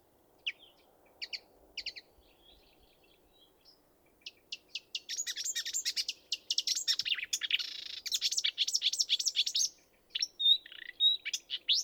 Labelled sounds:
Marsh Warbler (Acrocephalus palustris)
- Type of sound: song